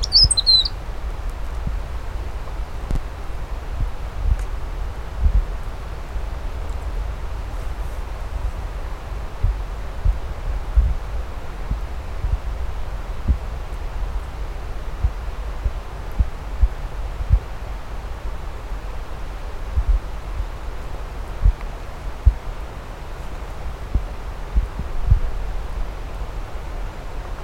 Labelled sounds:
Timberline Wren (Thryorchilus browni)
- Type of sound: song